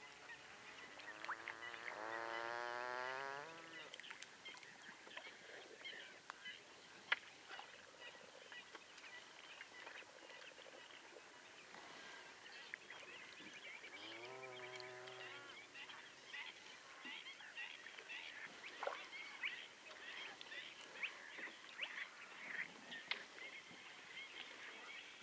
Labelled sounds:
Spotted Crake (Porzana porzana)
- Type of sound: song